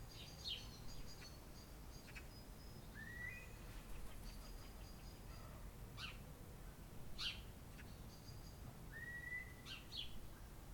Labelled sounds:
Eurasian Curlew (Numenius arquata)
- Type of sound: flight call
- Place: Amersfoort, Amersfoort, Utrecht, Netherlands
- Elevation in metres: 0
- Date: 2022-07-09 07:52